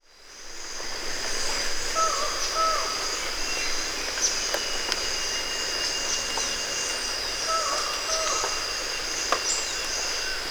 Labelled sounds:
Buckley's Forest Falcon (Micrastur buckleyi)
- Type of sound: song
- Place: Wild Sumaco Lodge, Cantón Archidona, Napo, Ecuador
- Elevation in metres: 1500
- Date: 2024-03-07 07:23